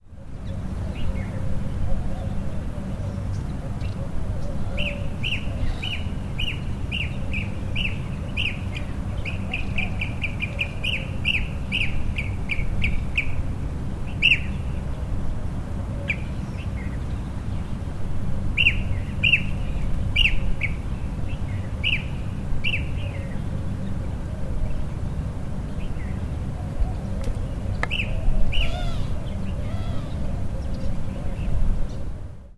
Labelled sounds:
Blue-cheeked Bee-eater (Merops persicus)
- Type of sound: call
- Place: Mushreef Palace Gardens, United Arab Emirates
- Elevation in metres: 10
- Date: 2014-09-05 10:00
- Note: Two migrant juveniles perched in tall trees and calling in urban park; also swooping low during hunting foray (from 0:10 to 0:13 seconds) before returning to perch